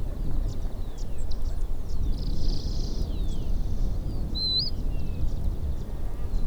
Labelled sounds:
Curve-billed Tinamou (Nothoprocta curvirostris)
- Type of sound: song
- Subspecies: curvirostris
- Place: San Antonio de Pichincha HIPODROMO, Metropolitan District of Quito, Pichincha, Ecuador
- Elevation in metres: 2800
- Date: 2023-05-18 17:26